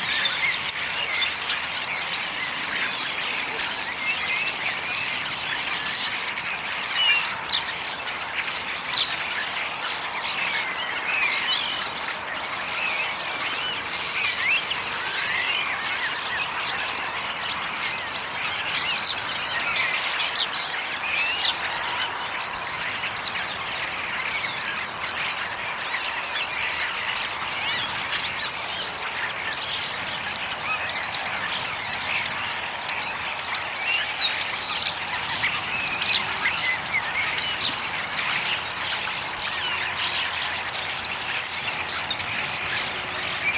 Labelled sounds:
Common Starling (Sturnus vulgaris)
- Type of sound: call